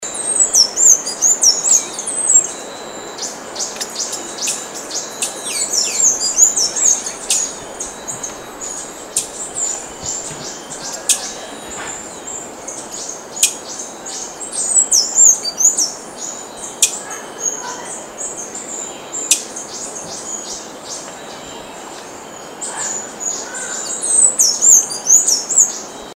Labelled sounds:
Orange-billed Sparrow (Arremon aurantiirostris)
- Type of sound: call, song
- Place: Rancho Naturalista, Costa Rica
- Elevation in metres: 950
- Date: 2014-01-09 10:30